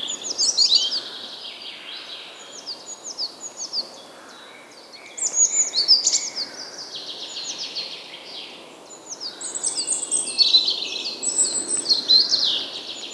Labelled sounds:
European Robin (Erithacus rubecula)
- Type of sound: song